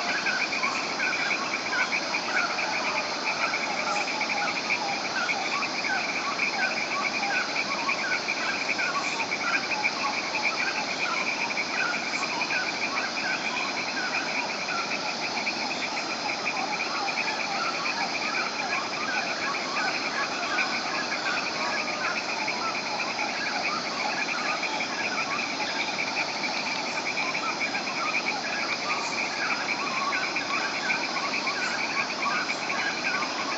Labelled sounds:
Grey-cowled Wood Rail (Aramides cajaneus)
- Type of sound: song